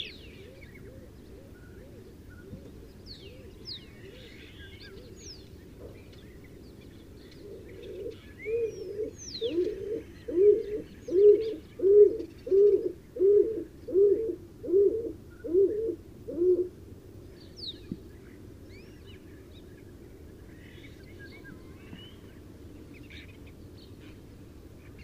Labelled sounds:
Stock Dove (Columba oenas)
- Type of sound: song